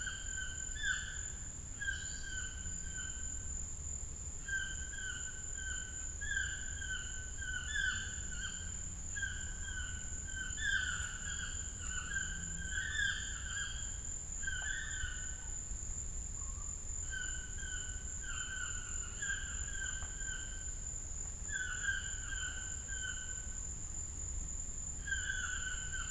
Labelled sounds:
Yellow-throated Toucan (Ramphastos ambiguus)
- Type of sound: song